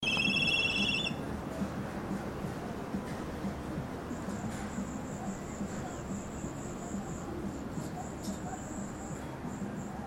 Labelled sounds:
Yellow-billed Kite (Milvus aegyptius)
- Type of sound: call
- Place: Star Hotel, Juba, South Sudan
- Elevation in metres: 460
- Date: 2013-04-05 06:30